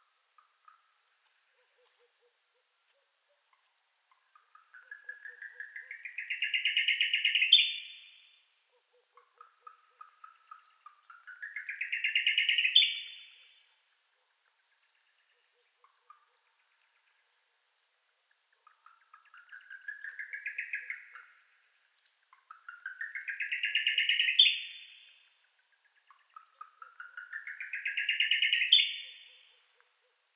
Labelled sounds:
Buff-collared Nightjar (Antrostomus ridgwayi)
- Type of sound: song